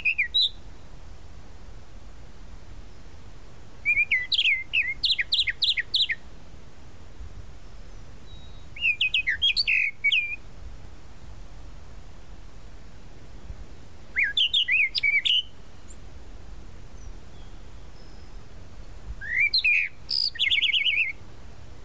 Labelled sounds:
Tropical Mockingbird (Mimus gilvus)
- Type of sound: song